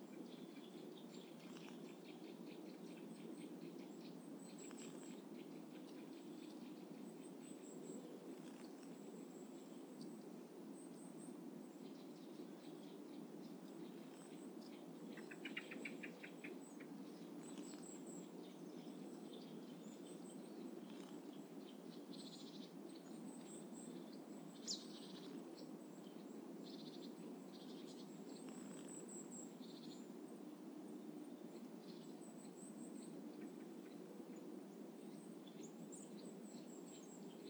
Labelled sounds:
Marsh Tit (Poecile palustris)
- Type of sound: call